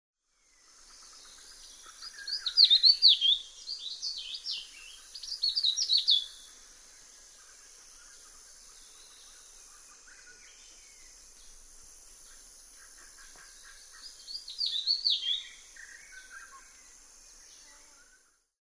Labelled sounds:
Green Crombec (Sylvietta virens)